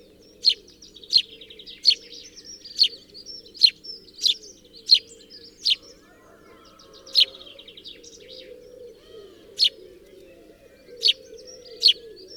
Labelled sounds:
House Sparrow (Passer domesticus)
- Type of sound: call